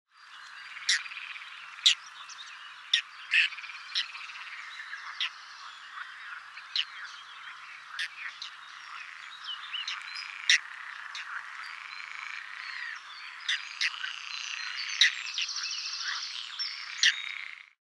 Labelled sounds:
Whiskered Tern (Chlidonias hybrida)
- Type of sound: flight call
- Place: Villars-les-Dombes, Ain, Rhône-Alpes, France
- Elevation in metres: 280
- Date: 2011-05-21